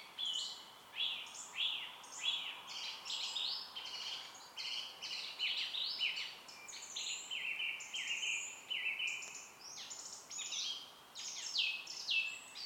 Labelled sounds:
Song Thrush (Turdus philomelos)
- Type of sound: song